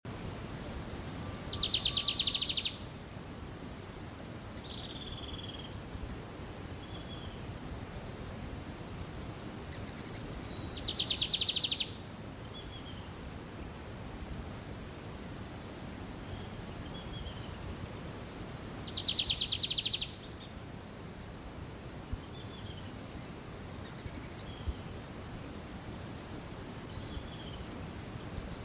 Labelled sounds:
Lesson's Seedeater (Sporophila bouvronides)
- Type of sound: song
- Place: Embalse de Camatagua, Aragua, Venezuela
- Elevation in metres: 280
- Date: 1985-06-15